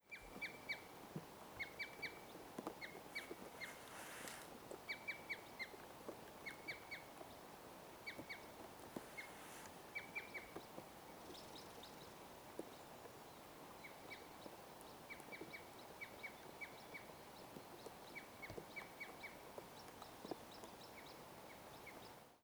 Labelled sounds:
Red Crossbill (Loxia curvirostra)
- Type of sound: alarm call
- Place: Kanaküla, Saarde Parish, Pärnu maakond, Estonia
- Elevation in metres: 40
- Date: 2020-03-23 08:00
- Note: Unknown call type